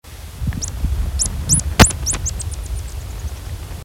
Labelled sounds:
Green-headed Hillstar (Oreotrochilus stolzmanni)
- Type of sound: call
- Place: Loja: Chuquiraga patch above Jimbura, Ecuador
- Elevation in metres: 3190
- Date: 2018-04-09 07:35